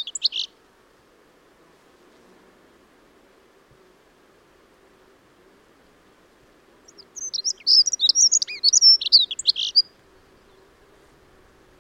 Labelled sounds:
Dunnock (Prunella modularis)
- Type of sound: song